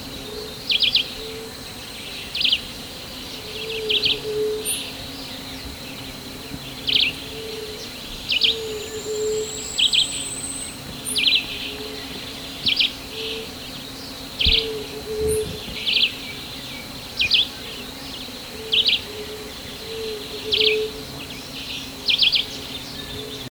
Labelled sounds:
Chivi Vireo (Vireo chivi)
- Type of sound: song